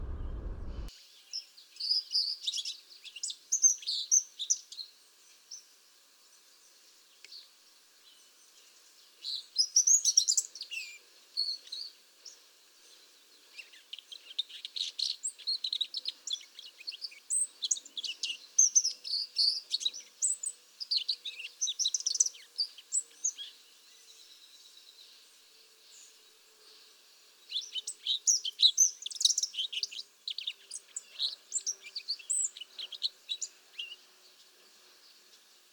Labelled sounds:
Song Sparrow (Melospiza melodia)
- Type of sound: subsong
- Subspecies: mexicana
- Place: Miguel Hidalgo (near Ciudad de México), Ciudad de México, Mexico
- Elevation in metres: 2300
- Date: 2023-06-15 08:45